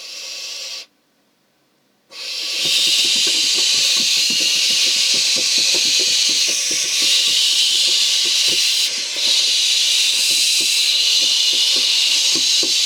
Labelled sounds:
Western Barn Owl (Tyto alba)
- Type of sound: begging call